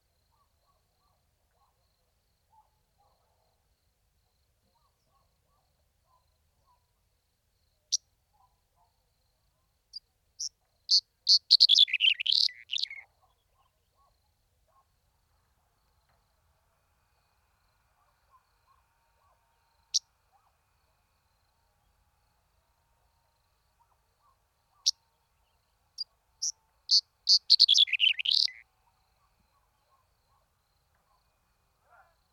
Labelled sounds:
Red-headed Bunting (Emberiza bruniceps)
- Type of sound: song